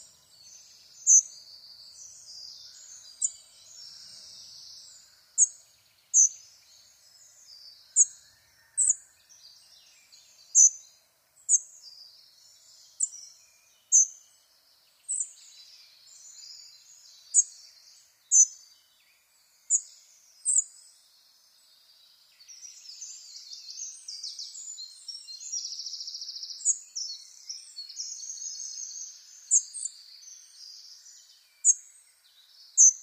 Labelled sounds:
Spotted Flycatcher (Muscicapa striata)
- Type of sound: song